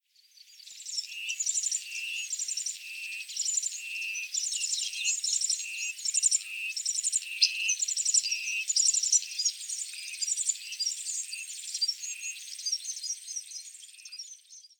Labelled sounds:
Brown-throated Martin (Riparia paludicola)
- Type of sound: call, flight call
- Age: adult
- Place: City of Matlosana (near Klerksdorp), Southern DC, North West, South Africa
- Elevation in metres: 1300
- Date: 2020-02-15 16:30
- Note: Calling from ground and in flight above small stream